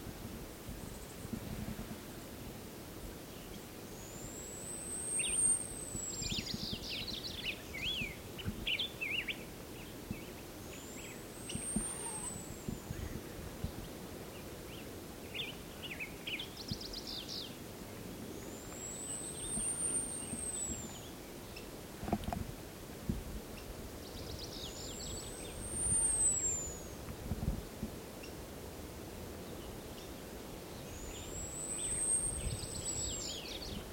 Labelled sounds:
Costa's Hummingbird (Calypte costae)
- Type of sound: flight call